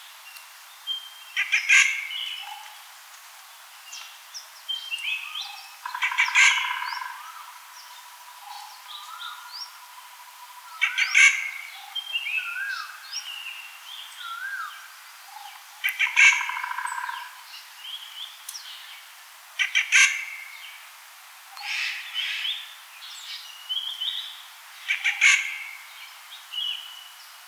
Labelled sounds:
Rufous Treepie (Dendrocitta vagabunda)
- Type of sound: call
- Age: adult
- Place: Ban Mai, Khon Buri District, Nakhon Ratchasima, Thailand
- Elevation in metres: 300
- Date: 2024-02-16 08:22